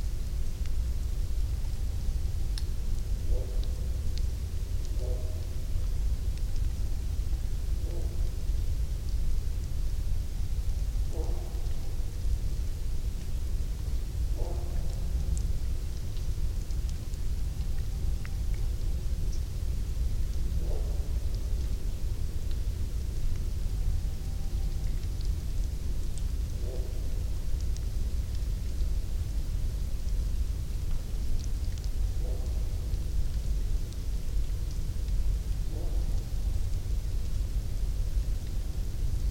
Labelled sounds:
Ural Owl (Strix uralensis)
- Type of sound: song